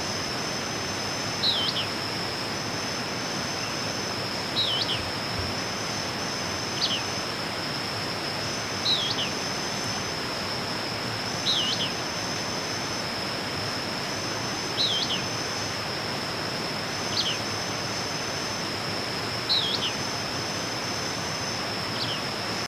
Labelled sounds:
Greenish Elaenia (Myiopagis viridicata)
- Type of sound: dawn song